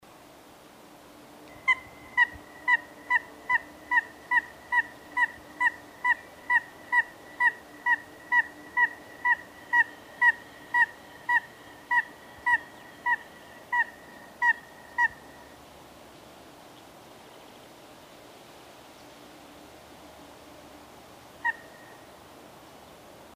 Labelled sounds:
Great Grebe (Podiceps major)
- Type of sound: alarm call
- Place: Las Mellizas Wetland, Los Angeles, Chile
- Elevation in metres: 300
- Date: 2010-02-24 09:35
- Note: Chilean name Huala